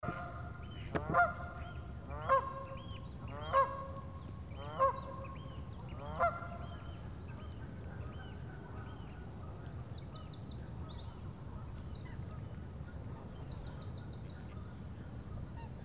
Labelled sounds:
Canada Goose (Branta canadensis)
- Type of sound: call
- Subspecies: canadensis
- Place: Appeltern, West Maas en Waal, Gelderland, Netherlands
- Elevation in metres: 10
- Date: 2016-04-02 14:50
- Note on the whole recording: Loud and Clear Resounding over the water